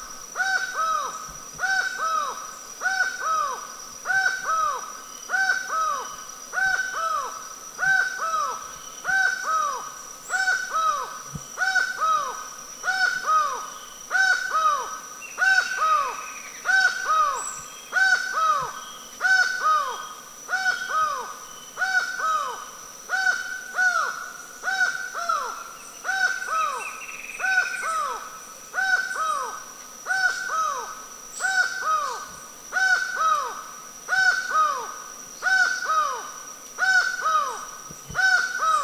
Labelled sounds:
Laughing Falcon (Herpetotheres cachinnans)
- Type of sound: song